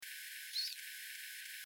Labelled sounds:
Cock-tailed Tyrant (Alectrurus tricolor)
- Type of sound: call
- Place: Parque Nacional da Serra da Canastra, São Roque de Minas, Minas Gerais, Brazil
- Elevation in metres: 1300
- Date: 2014-12-02 10:00